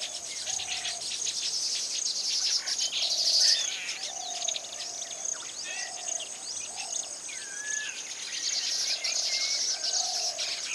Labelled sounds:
Baya Weaver (Ploceus philippinus)
- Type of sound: call